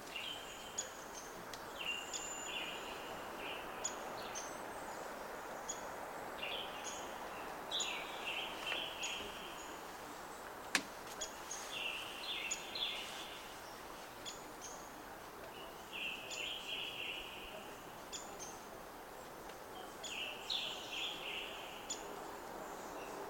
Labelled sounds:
Western Tanager (Piranga ludoviciana)
- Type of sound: song